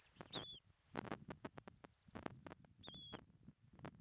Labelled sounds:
American Golden Plover (Pluvialis dominica)
- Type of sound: flight call
- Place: Vicq-sur-Mer, Manche, Normandie, France
- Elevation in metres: 0
- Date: 2021-04-30 10:30